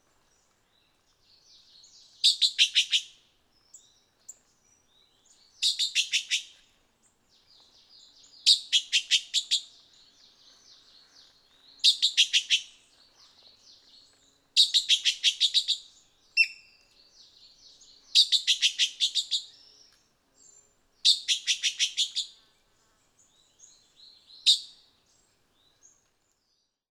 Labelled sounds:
Yellow-billed Blue Magpie (Urocissa flavirostris)
- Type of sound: call